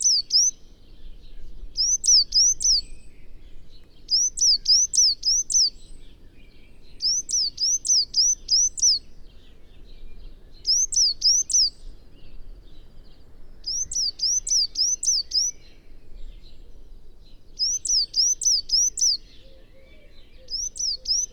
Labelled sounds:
Coal Tit (Periparus ater)
- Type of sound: song